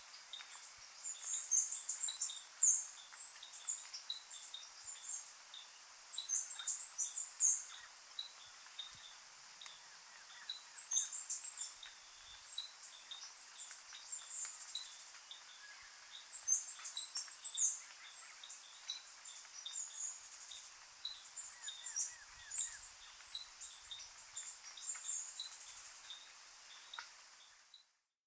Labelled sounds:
Chestnut-capped Brushfinch (Arremon brunneinucha)
- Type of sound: song